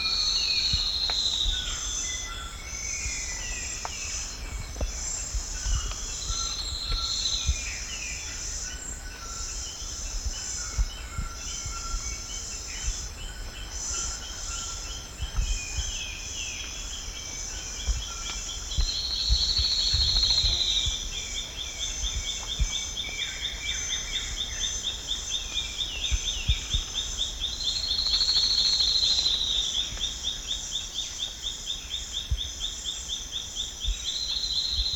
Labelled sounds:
Spot-winged Antbird (Myrmelastes leucostigma)
- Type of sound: song